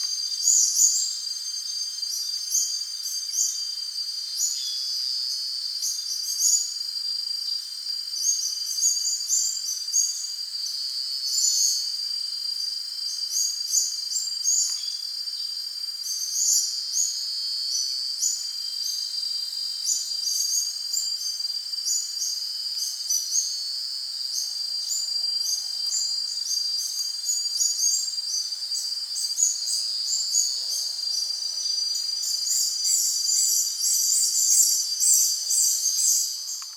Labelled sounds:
Sooty Barbet (Caloramphus hayii)
- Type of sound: call